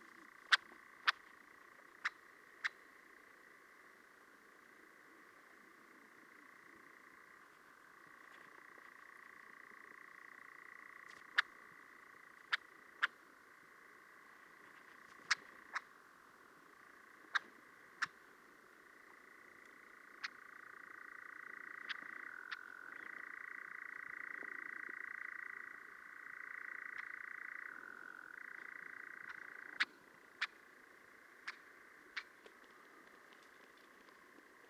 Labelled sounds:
European Nightjar (Caprimulgus europaeus)